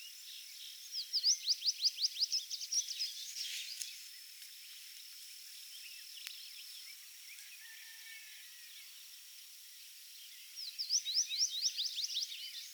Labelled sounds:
Cinnamon-rumped Seedeater (Sporophila torqueola)
- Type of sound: song
- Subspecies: torqueola
- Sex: male
- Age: adult
- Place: Erongarícuaro, Michoacán, Mexico
- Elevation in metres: 2000
- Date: 2020-07-11 07:30